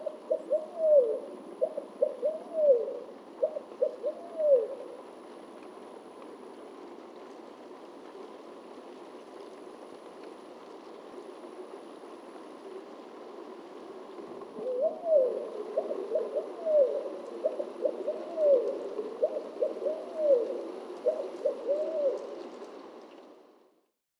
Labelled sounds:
Pale-vented Pigeon (Patagioenas cayennensis)
- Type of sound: song